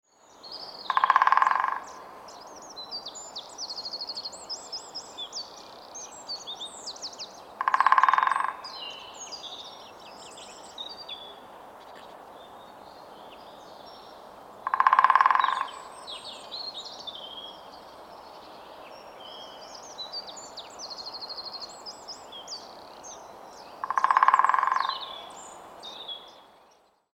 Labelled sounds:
Great Spotted Woodpecker (Dendrocopos major)
- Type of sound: drumming
- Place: Zoniënwoud, Watermaal-Bosvoorde, Belgium
- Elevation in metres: 110
- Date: 2017-03-11